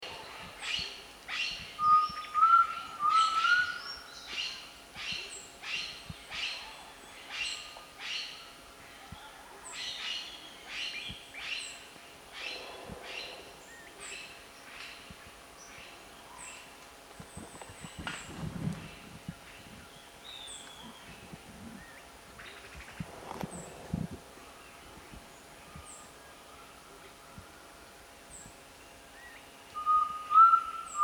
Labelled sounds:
Undulated Tinamou (Crypturellus undulatus)
- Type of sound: song
- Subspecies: simplex
- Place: Amajari, State of Roraima, Brazil
- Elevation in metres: 130
- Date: 2019-03-13 07:00